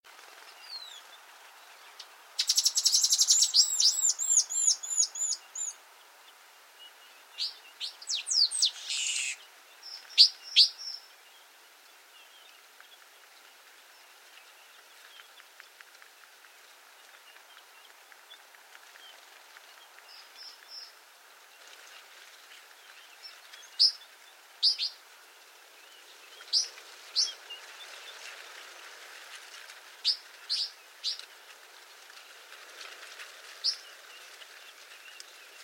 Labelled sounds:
Baglafecht Weaver (Ploceus baglafecht)
- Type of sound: song
- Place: Igumbilo Ranch, Makete, Njombe, Mbeya Region, Tanzania
- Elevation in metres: 2600
- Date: 2018-12-27 06:00
- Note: Thanks to David Moyer for ID help!